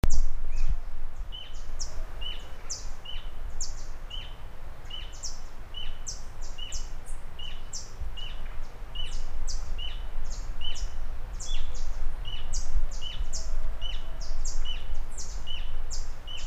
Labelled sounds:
Rufous-tailed Jacamar (Galbula ruficauda)
- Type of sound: call
- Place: San Isidro (Predio Corponor), vereda El Tabiro, San Cayetano, Norte de Santander, Colombia
- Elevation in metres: 380
- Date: 2009-12-16 06:30
- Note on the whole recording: BSA 712